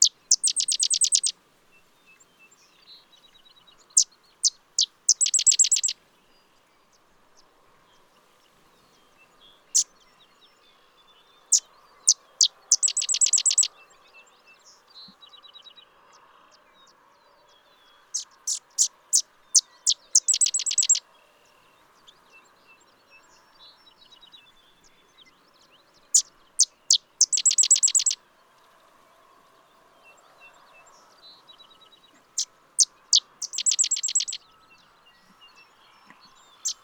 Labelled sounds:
Sedge Wren (Cistothorus stellaris)